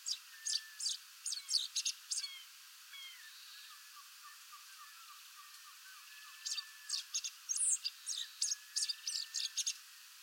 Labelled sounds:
Common Chaffinch (Fringilla coelebs)